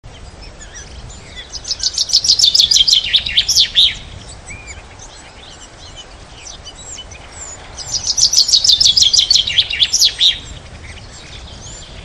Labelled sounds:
Common Chaffinch (Fringilla coelebs)
- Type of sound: song
- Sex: male
- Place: Cherepovets, gorod Cherepovets, Vologodskaya oblast', Russian Federation
- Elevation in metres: 120
- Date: 2007-04-17 10:00